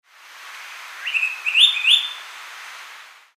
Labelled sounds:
Helmeted Manakin (Antilophia galeata)
- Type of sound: song
- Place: Serra da Canastra-Rio San Francisco, Minas Gerais, Brazil